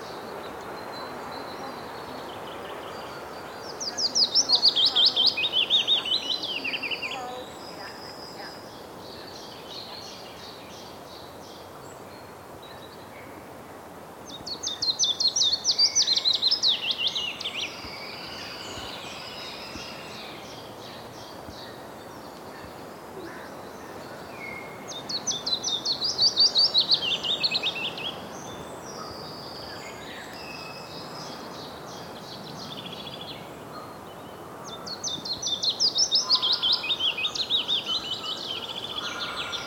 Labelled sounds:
Willow Warbler (Phylloscopus trochilus)